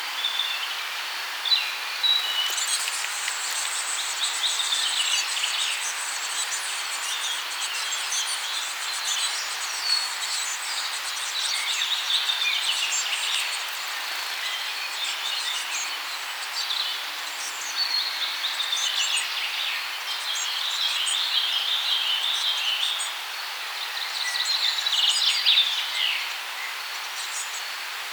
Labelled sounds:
Coal Tit (Periparus ater)
- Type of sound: begging call, call
- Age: adult, nestling
- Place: Gemeinde Schlins (near Schlins), Feldkirch, Vorarlberg, Austria
- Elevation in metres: 550
- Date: 2021-05-30 08:30
- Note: from unattended recording close to a nesting hole of a Coal Tit in a tree (Mirabellenbaum) in our garden, at forest edge